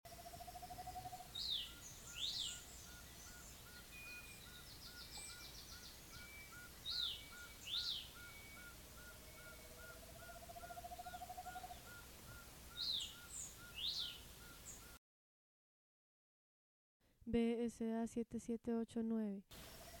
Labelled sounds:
Undulated Antpitta (Grallaria squamigera)
- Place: La Cristalina, Colombia
- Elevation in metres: 3100
- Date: 2002-02-21